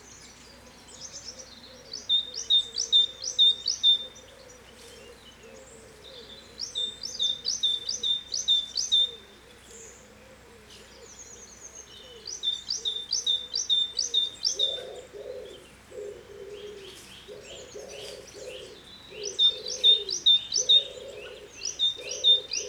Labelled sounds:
Great Tit (Parus major)